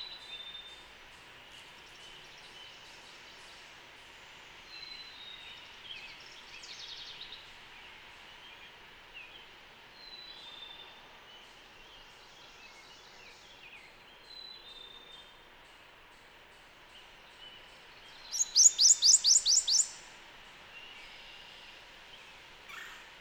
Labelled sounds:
Prothonotary Warbler (Protonotaria citrea)